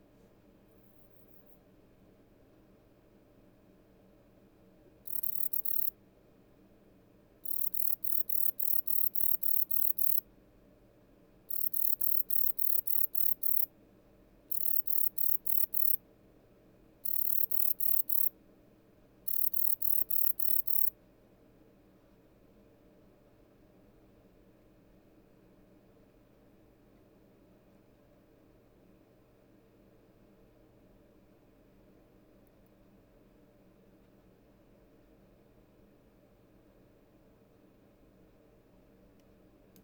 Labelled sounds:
Bicolorana bicolor
- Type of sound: calling song
- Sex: male
- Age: adult
- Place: W Stara Planina Mts., under Kom tourist hostel (new), Bulgaria
- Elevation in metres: 1250
- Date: 2010-10-03 21:10
- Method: studio recording